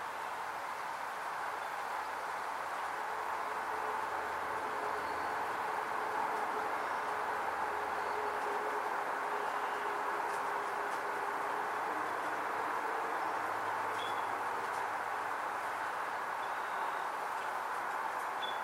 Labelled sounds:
Red-winged Blackbird (Agelaius phoeniceus)